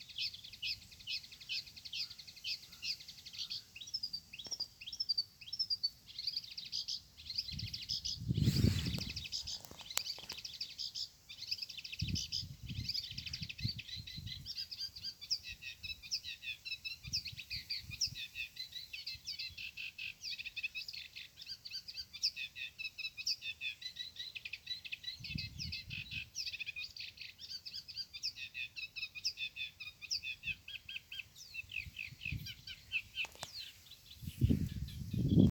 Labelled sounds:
Eurasian Reed Warbler (Acrocephalus scirpaceus)